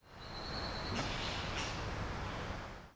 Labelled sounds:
Golden Bowerbird (Prionodura newtoniana)
- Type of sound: call
- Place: Upper Barron, Tablelands Regional, Queensland, Australia
- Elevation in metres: 950
- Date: 2017-07-30 07:15
- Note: Used high pass filter